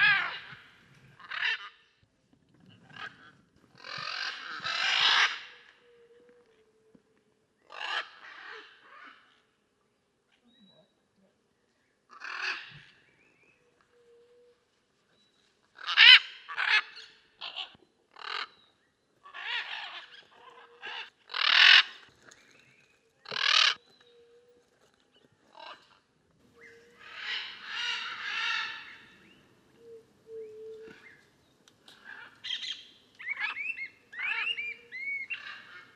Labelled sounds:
Military Macaw (Ara militaris)
- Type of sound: call